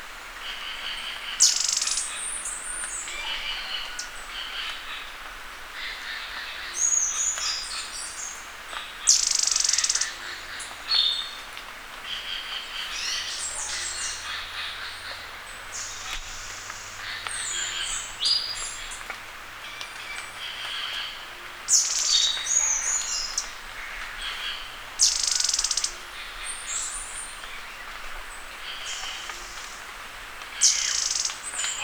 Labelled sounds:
Cinnamon Flycatcher (Pyrrhomyias cinnamomeus)
- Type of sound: song
- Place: Napo: 'Cabañas San Isidro', 1-2 km SW Cosanga, Ecuador
- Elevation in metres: 2100
- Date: 2024-03-09 06:43